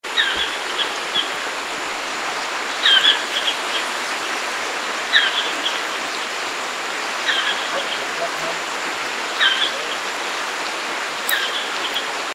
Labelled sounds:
Yellow-throated Toucan (Ramphastos ambiguus)
- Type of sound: song
- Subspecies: swainsonii
- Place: Bosque del Rio Tigre Lodge, Osa Peninsula, Costa Rica
- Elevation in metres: 100
- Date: 2012-07-02
- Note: Waterfall in the background